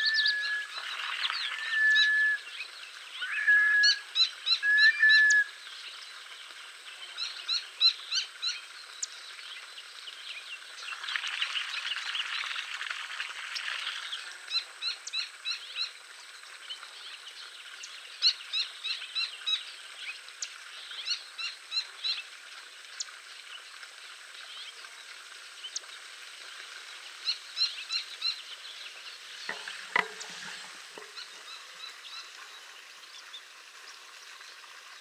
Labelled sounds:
Grey Hawk (Buteo plagiatus)
- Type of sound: subsong